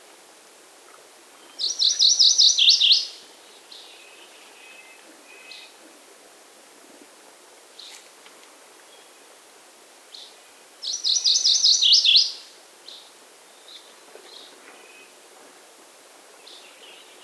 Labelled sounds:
MacGillivray's Warbler (Geothlypis tolmiei)
- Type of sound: song
- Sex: male
- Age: adult
- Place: Old Blewitt Pass, Kittitas County, Washington, United States
- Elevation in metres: 1300
- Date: 2022-06-13 09:59
- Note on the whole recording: Bird singing from low dense bushes on slope above road cut